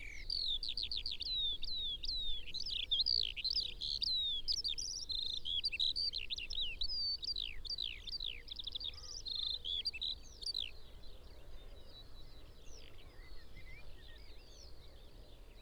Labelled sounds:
Eurasian Skylark (Alauda arvensis)
- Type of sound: song
- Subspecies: arvensis
- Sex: male
- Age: adult
- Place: Ryedale District (near West Lutton), North Yorkshire, England, United Kingdom
- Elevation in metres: 120
- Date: 2023-06-28 07:53